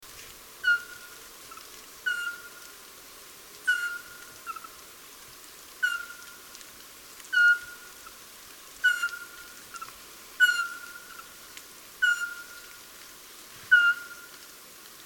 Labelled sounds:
Eurasian Pygmy Owl (Glaucidium passerinum)
- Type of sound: song
- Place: Villingsbergs skjutfält, Sweden
- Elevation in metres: 200
- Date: 2020-12-06 14:37